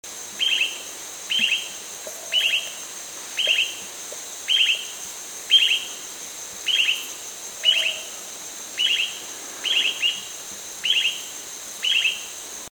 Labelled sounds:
Yellow-throated Flycatcher (Conopias parvus)
- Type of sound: song
- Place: Canutama, AM. Fazenda Alagada, Brazil
- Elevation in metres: 80
- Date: 2003-03-25 13:40